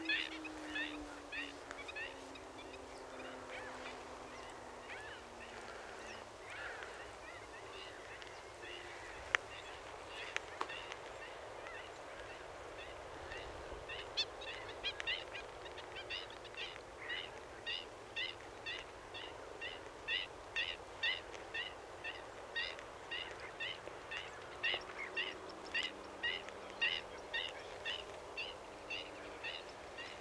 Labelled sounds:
Black-winged Stilt (Himantopus himantopus)
- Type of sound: flight call